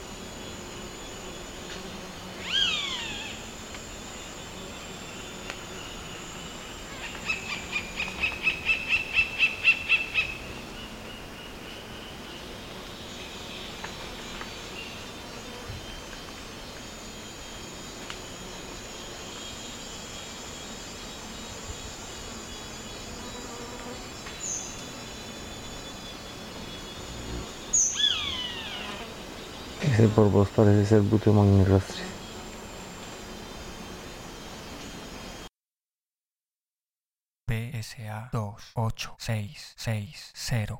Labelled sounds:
Roadside Hawk (Rupornis magnirostris)
- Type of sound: call
- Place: Resguardo Unificado Selva de Matavén, Cumaribo, Vichada, Colombia
- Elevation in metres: 300